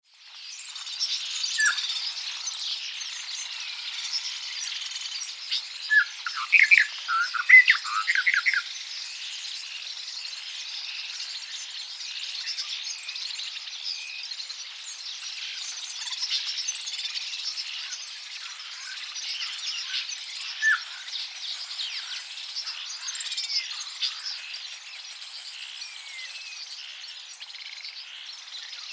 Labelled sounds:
Lesser Swamp Warbler (Acrocephalus gracilirostris)
- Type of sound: song
- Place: Vlaklaagte Grasslands, Bronkhorstspruit, Gauteng, South Africa
- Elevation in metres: 1400
- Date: 2016-12-31 06:30
- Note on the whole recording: A bird moving at the edge of a reedbed pumping with bishops in a breeding colony